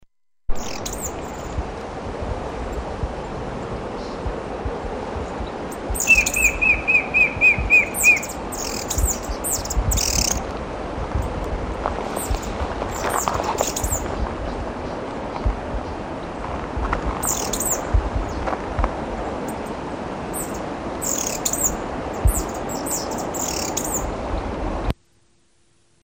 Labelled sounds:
Unstreaked Tit-Tyrant (Uromyias agraphia)
- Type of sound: response to playback
- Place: Abra Malaga, Cuzco, Peru
- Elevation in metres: 3410
- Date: 2007-11-09 11:51
- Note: G.r.occabambae alarm call in background